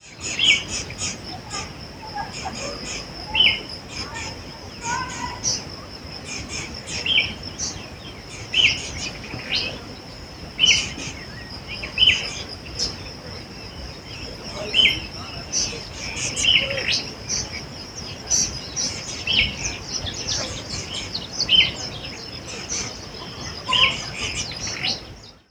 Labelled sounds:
Miombo Wren-Warbler (Calamonastes undosus)
- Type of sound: call
- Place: Vikonje B, Dodoma Urban, Dodoma Region, Tanzania
- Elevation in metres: 1100
- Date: 2024-02-02 18:00